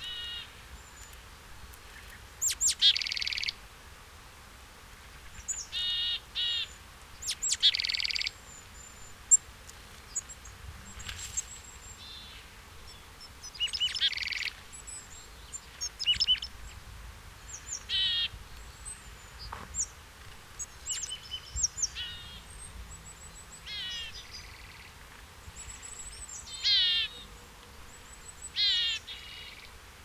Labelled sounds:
Willow Tit (Poecile montanus)
- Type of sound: alarm call